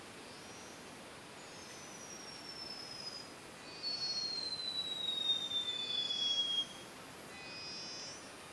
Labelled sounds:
Sharpbill (Oxyruncus cristatus)
- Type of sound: song
- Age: adult
- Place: Fazenda São Miguel, Itajá, Goiás, Brazil
- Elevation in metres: 550
- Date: 2023-10-21 14:11
- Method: in the hand